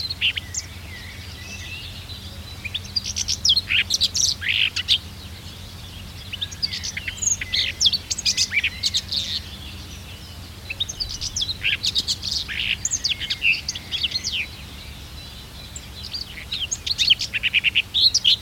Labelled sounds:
Common Whitethroat (Curruca communis)